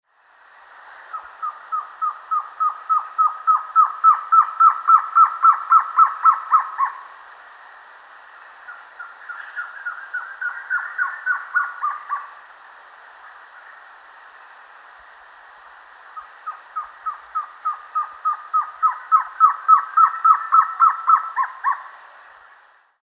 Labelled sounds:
Surucua Trogon (Trogon surrucura)
- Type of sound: song
- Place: Yacutinga Lodge, Andresito, Misiones, Argentina
- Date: 2003-03-19